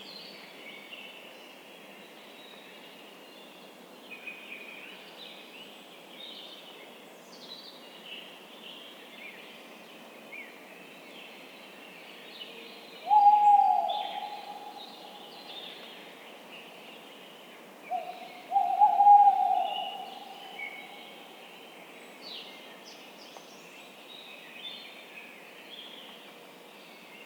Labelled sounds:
Tawny Owl (Strix aluco)
- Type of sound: song